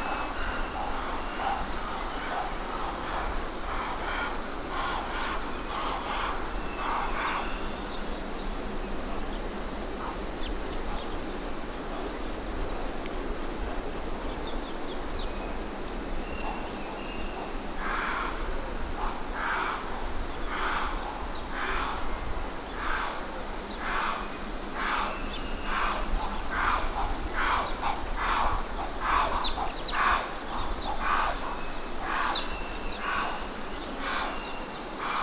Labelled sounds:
Buff-headed Coucal (Centropus milo)